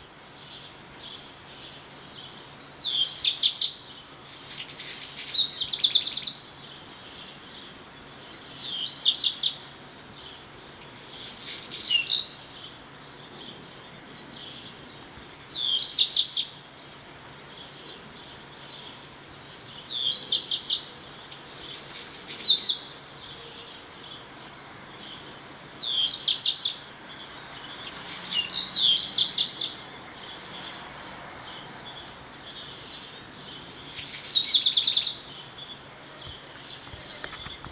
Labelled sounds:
Black Redstart (Phoenicurus ochruros)
- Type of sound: song